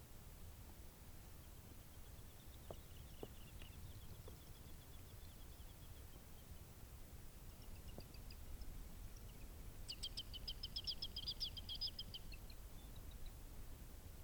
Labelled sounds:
Great Snipe (Gallinago media)
- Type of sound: song